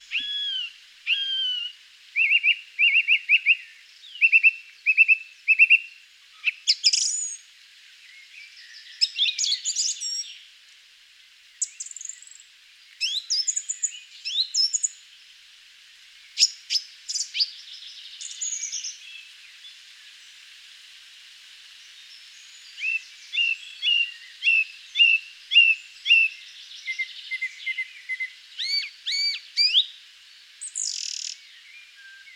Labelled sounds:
Song Thrush (Turdus philomelos)
- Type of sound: song
- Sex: male
- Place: Arzano, Finistère, Bretagne, France
- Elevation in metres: 60
- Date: 2017-04-29 10:00
- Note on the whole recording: Zoom H6 XLR - Parabole Wildtronics